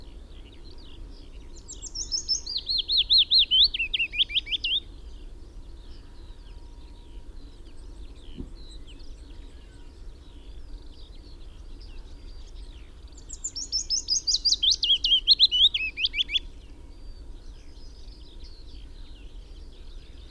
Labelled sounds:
Willow Warbler (Phylloscopus trochilus)
- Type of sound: song
- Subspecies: trochilus
- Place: Ryedale District (near West Heslerton), North Yorkshire, England, United Kingdom
- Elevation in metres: 160
- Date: 2018-05-09 07:38